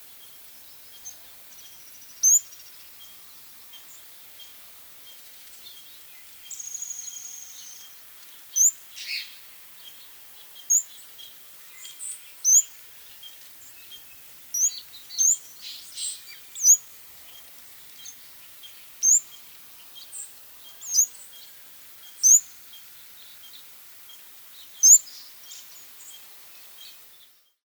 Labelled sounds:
Pacific-slope Flycatcher (Empidonax difficilis)
- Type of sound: begging call